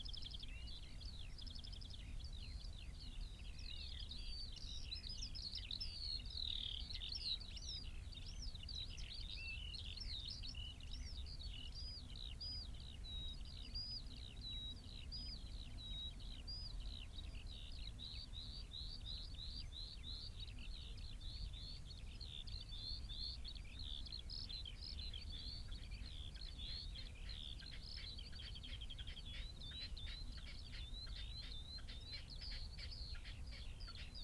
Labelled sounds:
Red-legged Partridge (Alectoris rufa)
- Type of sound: call